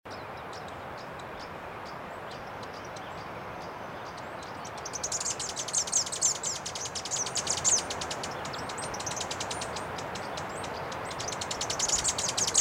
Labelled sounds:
Piura Hemispingus (Sphenopsis piurae)
- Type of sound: song
- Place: Bosque Cachil, Peru
- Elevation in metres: 2500
- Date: 2010-07-09 07:03